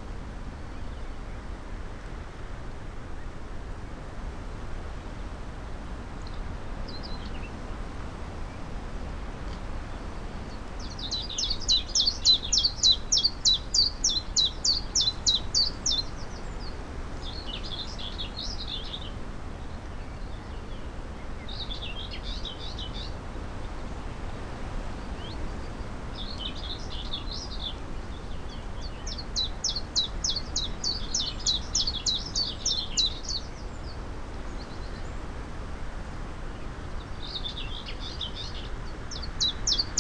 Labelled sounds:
Common Chiffchaff (Phylloscopus collybita)